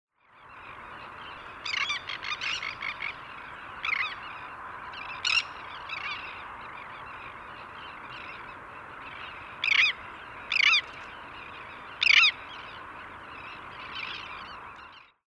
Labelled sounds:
Elegant Tern (Thalasseus elegans)
- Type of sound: flight call
- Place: Bolsa Chica Ecological Preserve, Huntington Beach, Orange County, California, United States
- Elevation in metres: 0
- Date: 2015-04-09 07:00